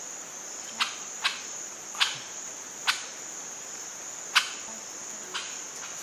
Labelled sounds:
Crested Oropendola (Psarocolius decumanus)
- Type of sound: flight call, song
- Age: adult
- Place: Monte Alegre Rio Paranã-Comunidade Sucuri-Bocão, Brazil
- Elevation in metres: 340
- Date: 2023-04-11 17:08
- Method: in the hand